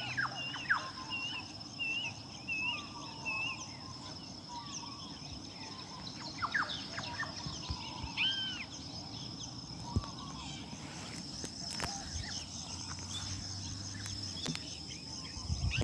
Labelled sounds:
White-browed Crake (Poliolimnas cinereus)
- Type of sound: call